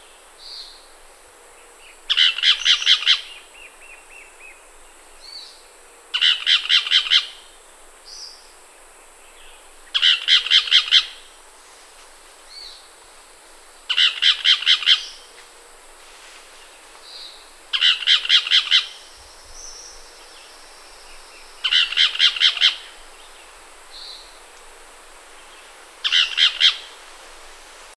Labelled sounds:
Pernambuco Foliage-gleaner (Automolus lammi)
- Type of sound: canto